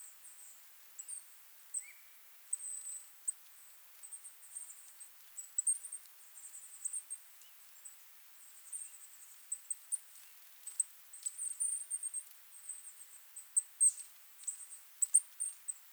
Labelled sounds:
Golden-crowned Kinglet (Regulus satrapa)
- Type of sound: call